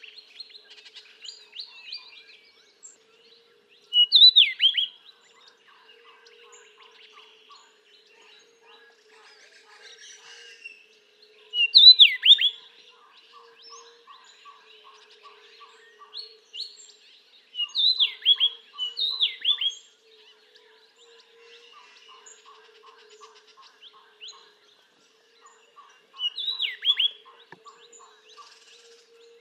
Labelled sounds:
Happy Wren (Pheugopedius felix)